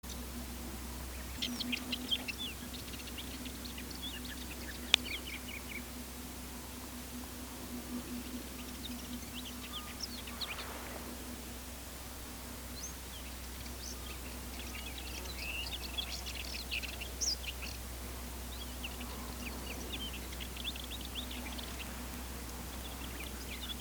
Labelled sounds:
Menetries's Warbler (Curruca mystacea)
- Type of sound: subsong
- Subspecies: turcmenica
- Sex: male
- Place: Shieli District, Kyzylorda Province, Kazakhstan
- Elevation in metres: 140
- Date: 2014-05-02 07:30